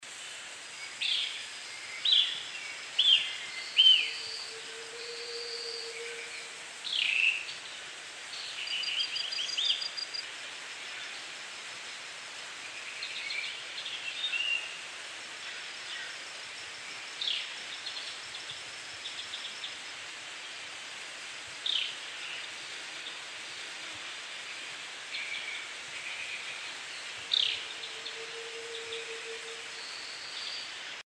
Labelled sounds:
Scalloped Woodcreeper (Lepidocolaptes falcinellus)
- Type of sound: call, subsong
- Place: Monte Verde, Camanducaia, Minas Gerais, Brazil
- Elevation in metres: 1550
- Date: 2018-12-01 18:31